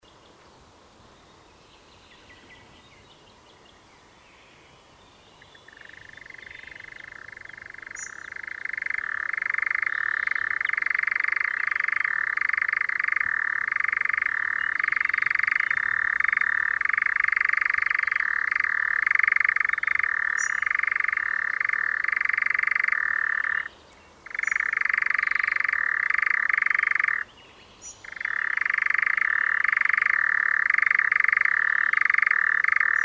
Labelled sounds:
European Nightjar (Caprimulgus europaeus)
- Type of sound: song
- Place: Esparreguera, El baix Llobregat nord, Catalunya, Spain
- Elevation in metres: 170
- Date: 2023-06-20 21:30